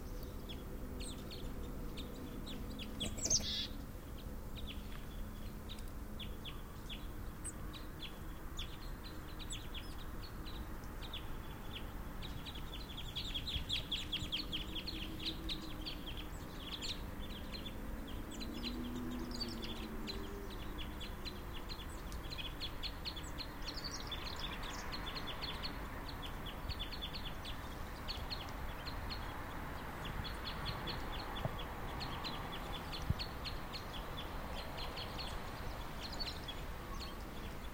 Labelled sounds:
Red Crossbill (Loxia curvirostra)
- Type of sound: call, flight call
- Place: West Yellowstone, Gallatin County, Montana, United States
- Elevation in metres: 2000
- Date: 2015-03-11 10:30
- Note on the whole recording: Various Red Crossbill flight call types in downtown West Yellowstone, MT. Trimmed but otherwise unedited. Birds in a quiet residential neighborhood among pines